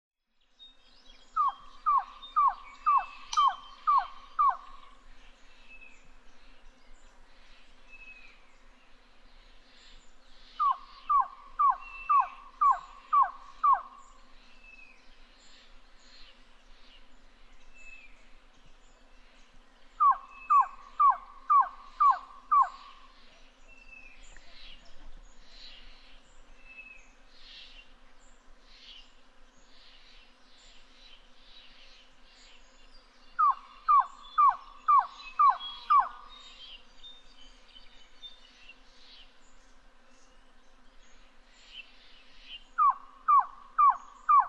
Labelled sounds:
Mountain Trogon (Trogon mexicanus)
- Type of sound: song
- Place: Unión Reforma, San Marcos, Guatemala
- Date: 2024-02-14 06:00